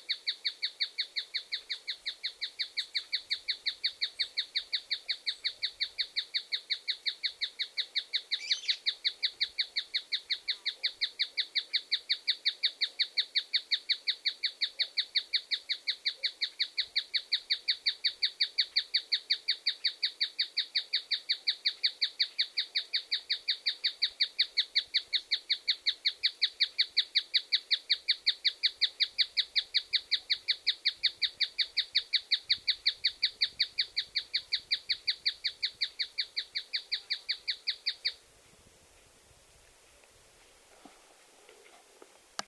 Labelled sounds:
Mouse-colored Tapaculo (Scytalopus speluncae)
- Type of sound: song